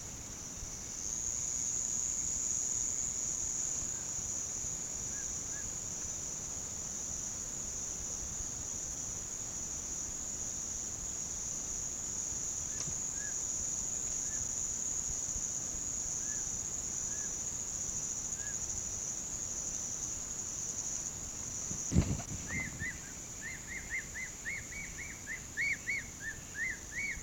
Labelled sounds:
Ornate Hawk-Eagle (Spizaetus ornatus)
- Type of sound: song